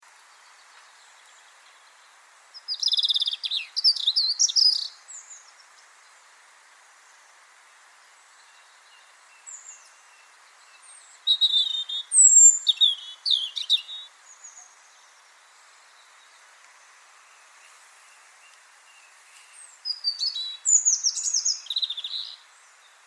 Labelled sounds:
European Robin (Erithacus rubecula)
- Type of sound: song
- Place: Estuário do Âncora, Caminha, Viana do Castelo, Portugal
- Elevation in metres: 0
- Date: 2021-06-18 19:23